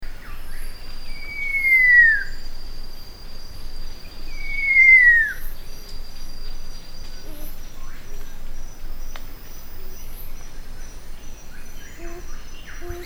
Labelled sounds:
Chestnut-bellied Monarch (Monarcha castaneiventris)
- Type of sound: song
- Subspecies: castaneiventris
- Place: Mt Austen, Guadalcanal, Solomon Islands
- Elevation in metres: 320
- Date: 2015-09-20 06:29